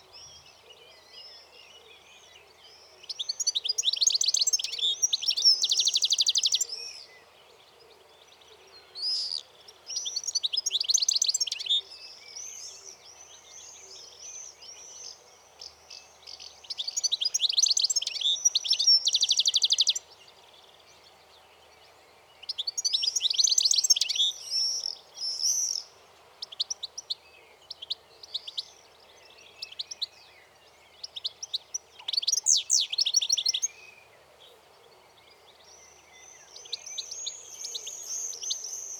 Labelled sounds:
European Goldfinch (Carduelis carduelis)
- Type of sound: song